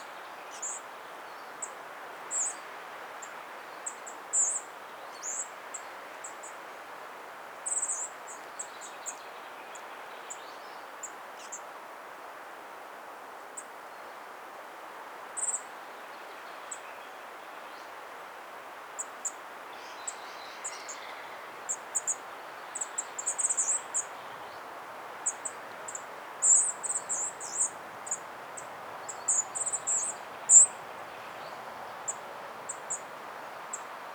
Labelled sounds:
Madeira Firecrest (Regulus madeirensis)
- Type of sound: call